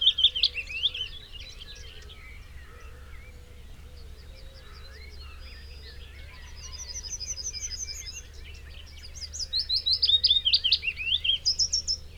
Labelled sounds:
Willow Warbler (Phylloscopus trochilus)
- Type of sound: song